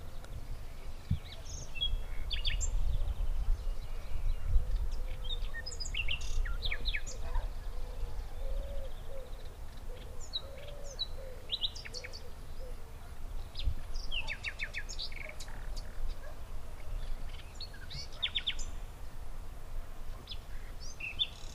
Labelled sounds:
Common Nightingale (Luscinia megarhynchos)
- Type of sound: song